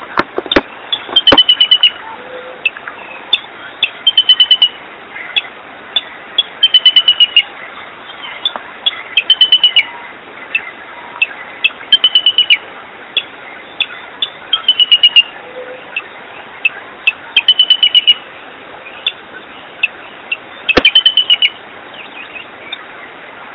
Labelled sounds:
Grey-breasted Crake (Laterallus exilis)
- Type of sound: call
- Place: Panama Betzaida, Pinopgana, Darien, Panama
- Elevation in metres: 10
- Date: 2011-07-27 06:35